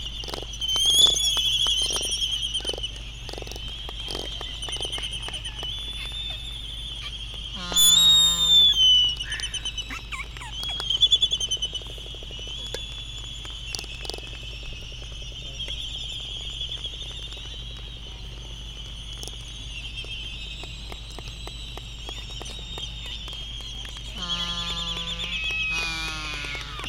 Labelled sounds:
Laysan Albatross (Phoebastria immutabilis)